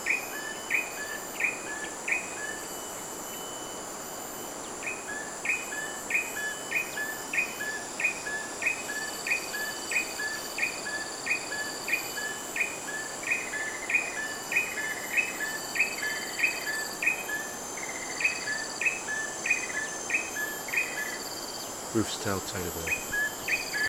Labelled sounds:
Rufous-tailed Tailorbird (Orthotomus sericeus)
- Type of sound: response to playback